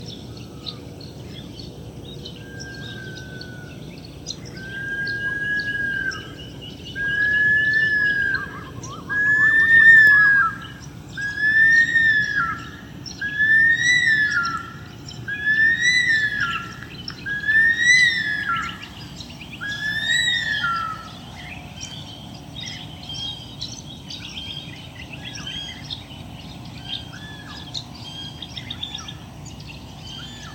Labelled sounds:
Bush Stone-curlew (Burhinus grallarius)
- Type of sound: call
- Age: adult
- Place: Charles Darwin University, Darwin Municipality, Northern Territory, Australia
- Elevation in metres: 10
- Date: 2021-04-20 06:18
- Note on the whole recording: one individual begins but is then joined by others